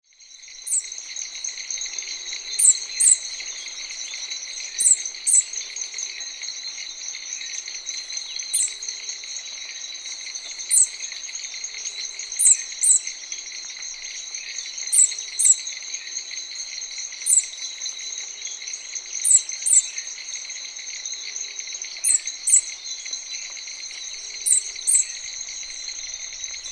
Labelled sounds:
Black-crowned Tanager (Phaenicophilus palmarum)
- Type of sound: dawn calls
- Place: Sierra de Bahoruco, Dominican Republic
- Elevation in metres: 1000
- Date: 2010-04-29